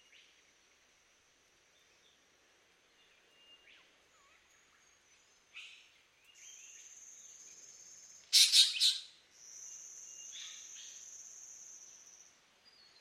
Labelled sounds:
Tooth-billed Bowerbird (Scenopoeetes dentirostris)
- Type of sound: song